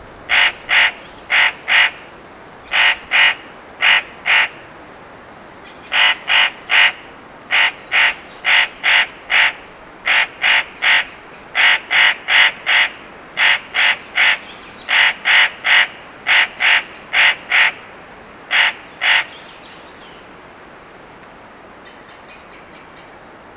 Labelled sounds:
Spotted Nutcracker (Nucifraga caryocatactes)